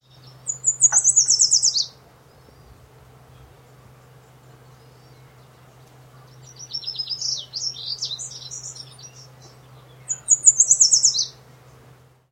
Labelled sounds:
American Yellow Warbler (Setophaga aestiva)
- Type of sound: Song
- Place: Logan, Cache County, Utah, United States
- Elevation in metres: 1400
- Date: 2010-05-15 15:03